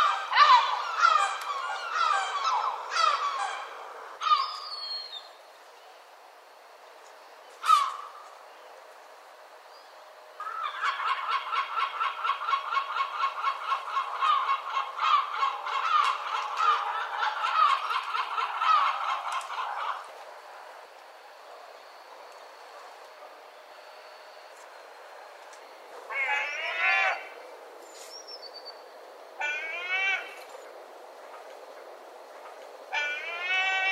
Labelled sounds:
Lesser Black-backed Gull (Larus fuscus)